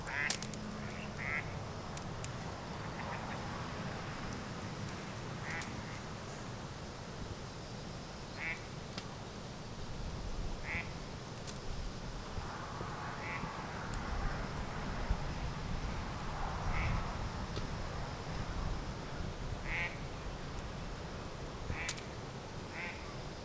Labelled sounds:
Mallard (Anas platyrhynchos)
- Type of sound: call
- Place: Conceição de Tavira, Tavira, Faro, Portugal
- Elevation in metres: 90
- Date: 2019-03-23 17:09
- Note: Gravador / Recorder - Zoom H1n - Microfones imbutidos - Built-in microphones Gravação feita num pequeno lago. / Recorded in a small lake